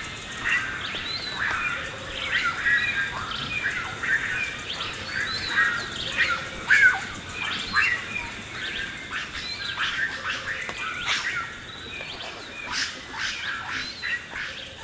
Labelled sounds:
Red-rumped Cacique (Cacicus haemorrhous)